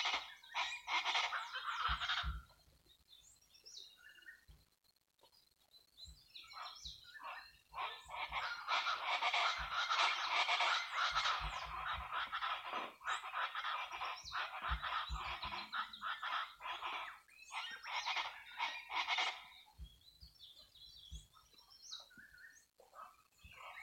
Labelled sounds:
Colombian Chachalaca (Ortalis columbiana)